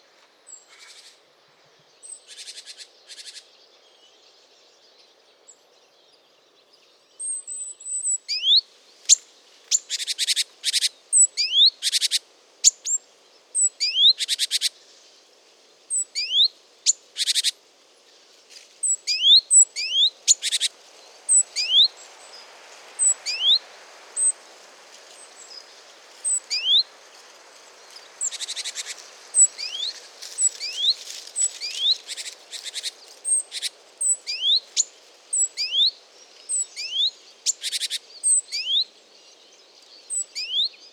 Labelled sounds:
Great Tit (Parus major)